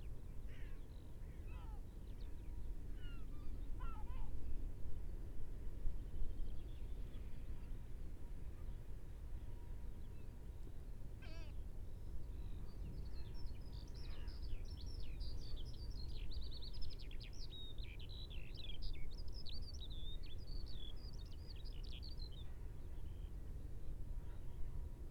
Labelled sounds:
European Herring Gull (Larus argentatus)